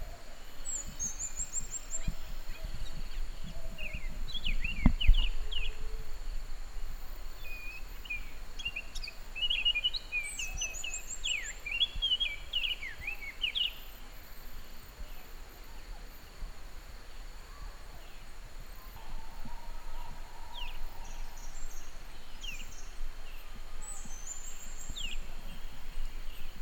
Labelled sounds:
White-chinned Myzomela (Myzomela albigula)
- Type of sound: song